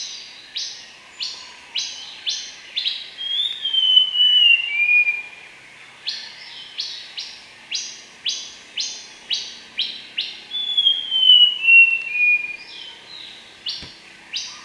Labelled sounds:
Moustached Babbler (Malacopteron magnirostre)
- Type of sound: song